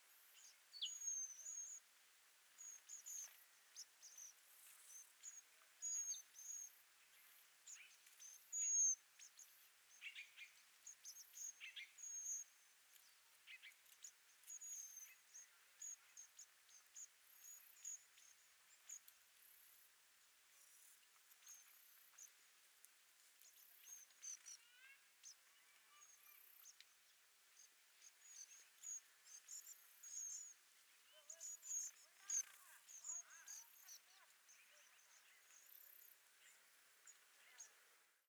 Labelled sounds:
White-browed Tit-warbler (Leptopoecile sophiae)
- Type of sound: call